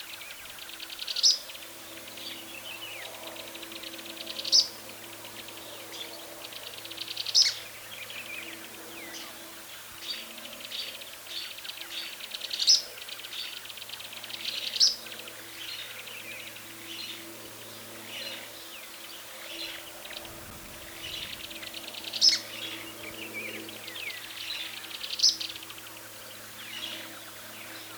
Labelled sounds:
Mouse-colored Tyrannulet (Phaeomyias murina)
- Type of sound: song